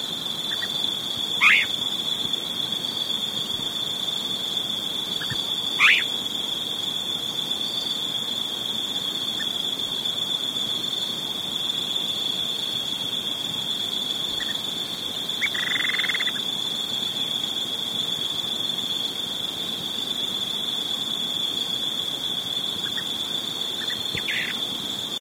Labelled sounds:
Black-capped Antwren (Herpsilochmus atricapillus)
- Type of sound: call, song
- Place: Masicurí, near the Río Grande, Santa Cruz, Bolivia
- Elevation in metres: 500
- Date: 1999-11-08 8:30
- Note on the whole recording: A male. Second bird was nearby (not audible). scores for calls